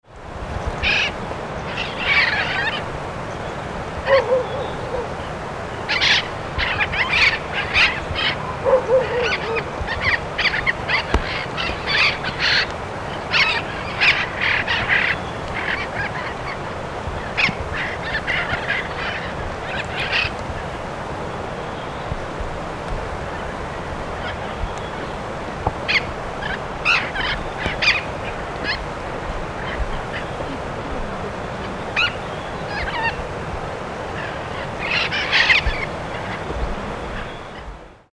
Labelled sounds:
Yellow-eared Parrot (Ognorhynchus icterotis)
- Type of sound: call
- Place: Cotopaxi: Las Palmas, Ecuador
- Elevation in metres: 2340
- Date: 1995-08-08 18:08